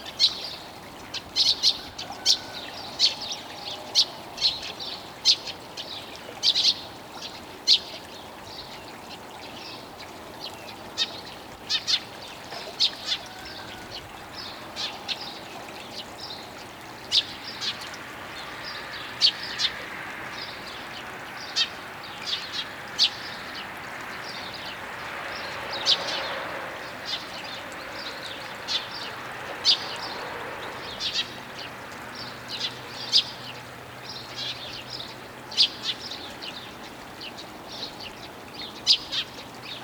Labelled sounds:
Eurasian Tree Sparrow (Passer montanus)